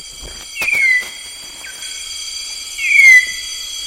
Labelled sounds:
Dark-throated Oriole (Oriolus xanthonotus)
- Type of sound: call, song
- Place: Panti Bird Sanctuary, Johor, Malaysia
- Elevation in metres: 30
- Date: 2015-04-20 10:30